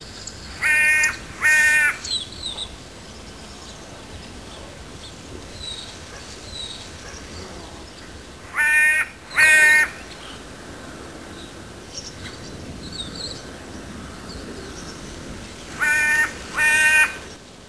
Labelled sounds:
Hooded Crow (Corvus cornix)
- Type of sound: call
- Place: Località Poderone, Magliano in Toscana, Grosseto, Italy
- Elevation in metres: 130
- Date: 2006-09-27
- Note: The bird is perched on the top of a telephone pole. It calls lowering rhythmically the head with neck feathers ruffled and spreading the tail